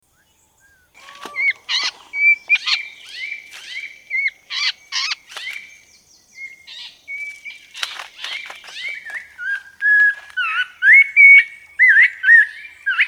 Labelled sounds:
Audubon's Oriole (Icterus graduacauda)
- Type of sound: call, song
- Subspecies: dickeyae
- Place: Volcan Nieve, Jalisco, Mexico
- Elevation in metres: 3000
- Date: 2016-06-10 06:55
- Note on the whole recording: calls and song from one of the same pair as in XC330587, and probably the same individual. While vocalizing, the bird was lower down in a large oak. Response to playback